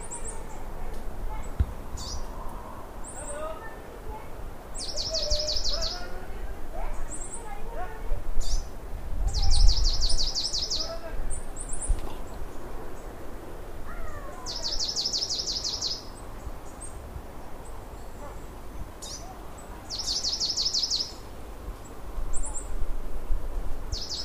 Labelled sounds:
Coal Tit (Periparus ater)